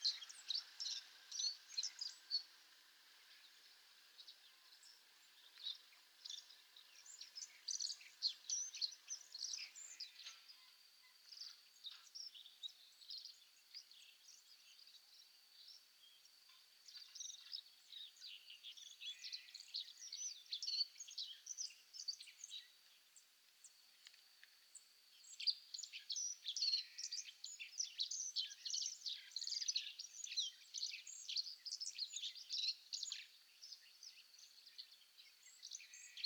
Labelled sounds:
Black-faced Bunting (Emberiza spodocephala)
- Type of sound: subsong